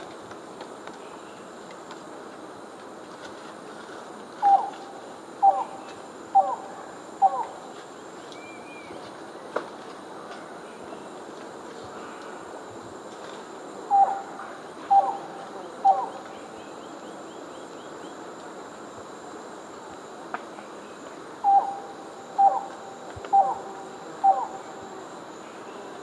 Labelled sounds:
Amazonian Antpitta (Hylopezus berlepschi)
- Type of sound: song